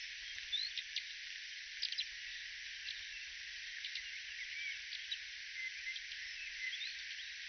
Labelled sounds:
Greater Short-toed Lark (Calandrella brachydactyla)
- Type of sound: flight call
- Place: Travedona-monate (near Brebbia), Provincia di Varese, Lombardia, Italy
- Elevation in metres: 220
- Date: 2017-04-30 08:45